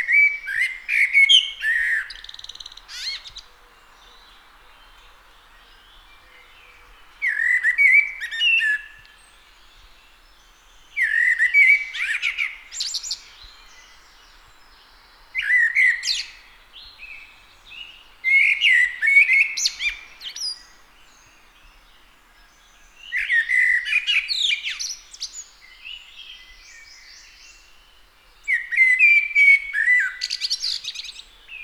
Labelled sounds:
Common Blackbird (Turdus merula)
- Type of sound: song